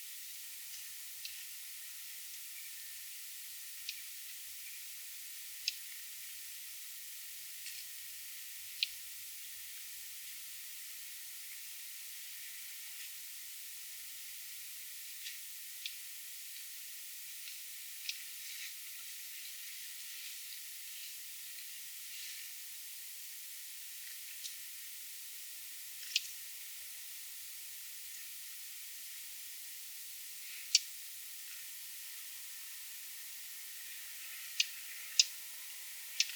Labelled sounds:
Dusky Warbler (Phylloscopus fuscatus)